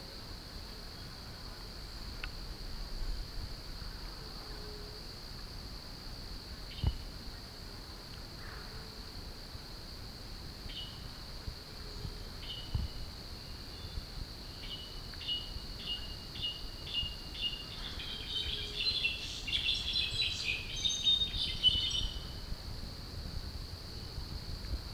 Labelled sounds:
Brown-backed Solitaire (Myadestes occidentalis)
- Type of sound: song